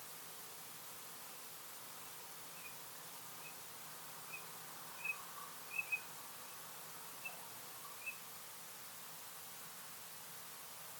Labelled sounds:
Eurasian Teal (Anas crecca)
- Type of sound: nocturnal flight call
- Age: adult
- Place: Berlin, Berlin, Germany
- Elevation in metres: 50
- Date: 2021-04-20 23:00
- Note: Would appreciate help in identifying this flyover